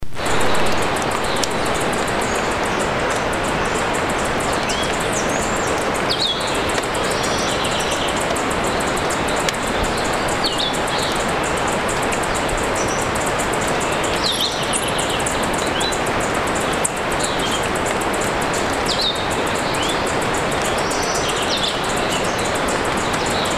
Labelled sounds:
Chestnut-breasted Coronet (Boissonneaua matthewsii)
- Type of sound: call, flight call
- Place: Aguas Calientes, Cuzco, Peru
- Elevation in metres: 2000
- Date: 2011-11-17 10:00